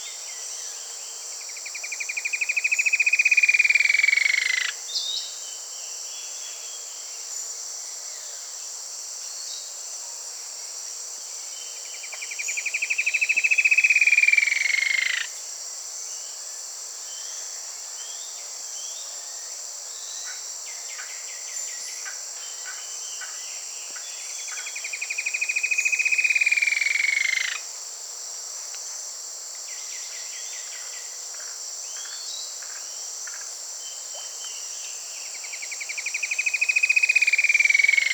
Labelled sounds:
Leaden Antwren (Myrmotherula assimilis)
- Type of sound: song
- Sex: male
- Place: Reserva Natural Palmarí, Rio Javarí, AM, Brazil
- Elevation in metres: 80
- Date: 2018-09-25 08:30